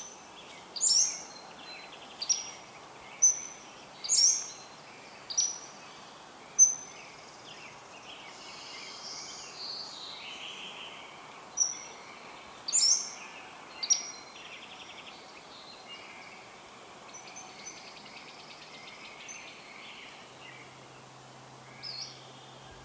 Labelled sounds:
Pacific-slope Flycatcher (Empidonax difficilis)
- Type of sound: song